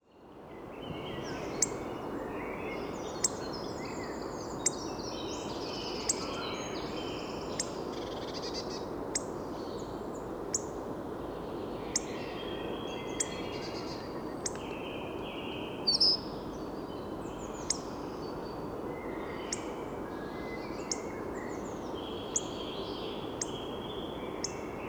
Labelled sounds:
Hawfinch (Coccothraustes coccothraustes)
- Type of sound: call, song
- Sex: male
- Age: adult
- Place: Lektorsstigen (near Stockholm), Stockholm Municipality, Stockholms län, Sweden
- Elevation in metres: 20
- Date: 2023-04-30 09:30